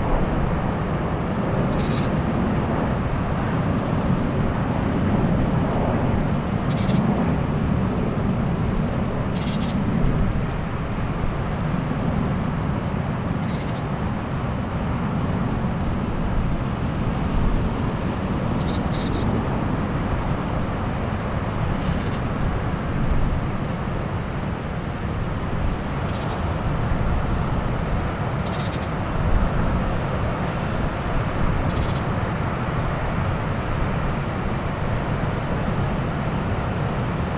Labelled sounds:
Nauru Reed Warbler (Acrocephalus rehsei)
- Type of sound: song